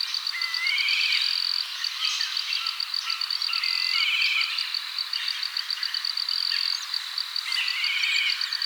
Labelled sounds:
Green-headed Oriole (Oriolus chlorocephalus)
- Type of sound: call
- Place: Vikongwa camp and general area, Ndundulu, Udzungwa Mts, Tanzania
- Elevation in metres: 1385
- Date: 2018-11-02 08:15
- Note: Volume increase and high pass filter applied using Audacity. Unknown at 06.77 and again at 08.00 sec but latter difficult to hear due to the call of the Oriolus chlorocephalus - might be a sunbird